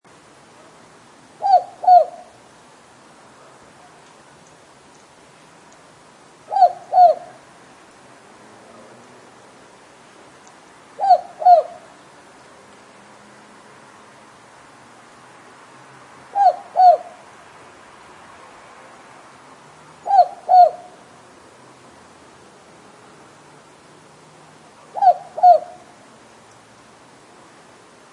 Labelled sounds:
Australian Boobook (Ninox boobook)
- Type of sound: call
- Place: Athelstone, Campbelltown City Council, South Australia, Australia
- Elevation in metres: 160
- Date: 2008-04-26 20:30
- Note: At night, calling from nearby trees